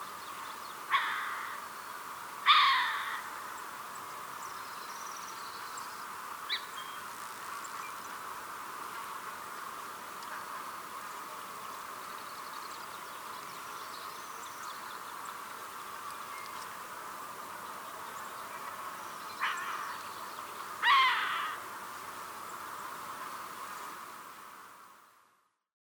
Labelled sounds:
Cooper's Hawk (Accipiter cooperii)
- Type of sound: call